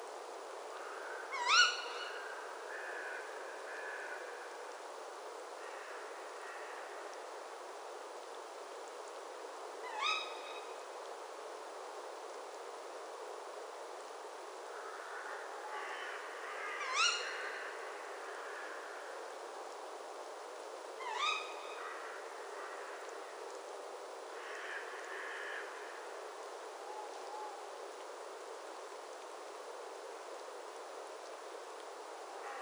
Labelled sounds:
Tawny Owl (Strix aluco)
- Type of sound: call
- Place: La Bruyère (near Feuguerolles-Bully), Calvados, Normandy, France
- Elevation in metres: 20
- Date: 2024-03-13 19:45